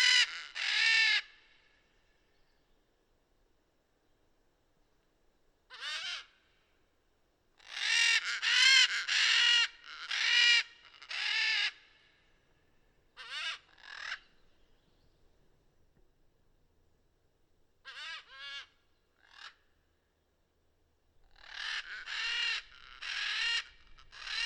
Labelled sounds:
Military Macaw (Ara militaris)
- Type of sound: call